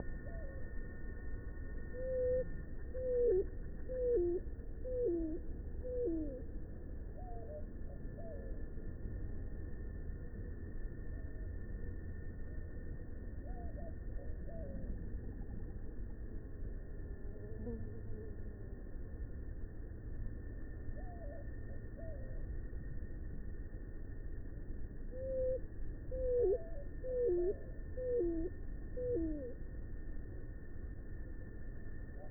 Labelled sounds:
Lesser Roadrunner (Geococcyx velox)
- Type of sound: song
- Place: San Pablo Etla, San Pablo Etla, Oaxaca, Mexico
- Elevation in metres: 1700
- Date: 2021-04-24 10:00